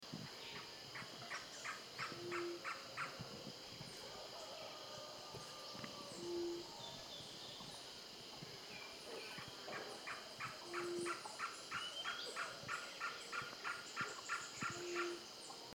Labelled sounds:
Bamboo Foliage-gleaner (Anabazenops dorsalis)
- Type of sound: call
- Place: Within hour walk, down Plataforma, San Martin, Peru
- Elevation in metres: 1500
- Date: 2013-09-22 06:58
- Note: ID by Dusan Brinkhuizen